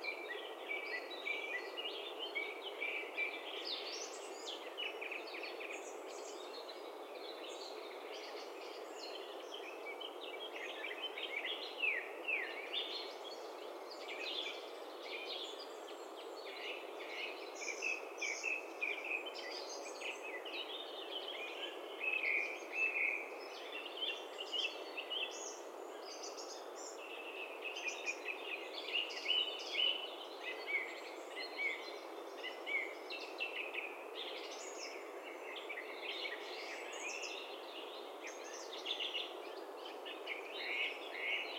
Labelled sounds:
Song Thrush (Turdus philomelos)
- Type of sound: song